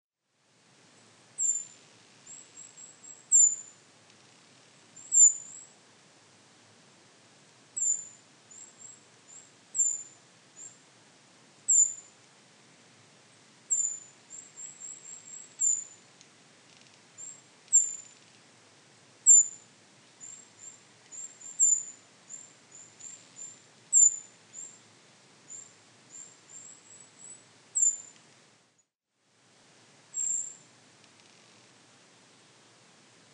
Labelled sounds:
Eurasian Treecreeper (Certhia familiaris)
- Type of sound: call
- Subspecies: familiaris
- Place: Rötmyran, Östervåla area, Uppland, Sweden
- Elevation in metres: 80
- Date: 2014-03-11 08:50
- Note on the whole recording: High-pitched descending call without "r" sounds